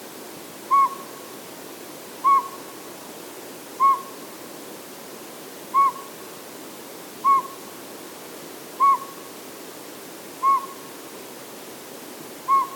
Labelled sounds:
Northern Pygmy Owl (Glaucidium californicum)
- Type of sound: call